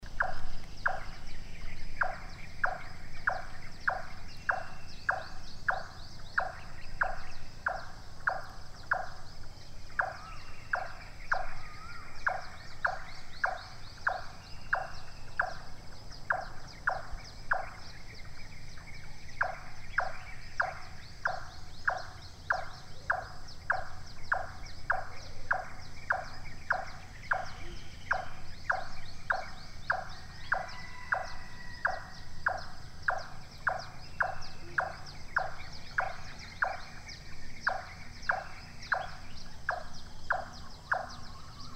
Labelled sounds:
Large-tailed Nightjar (Caprimulgus macrurus)
- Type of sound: song
- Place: Ko Phra Thong Island Nature Resort, Thailand
- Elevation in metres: 10
- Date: 2016-02-18 06:30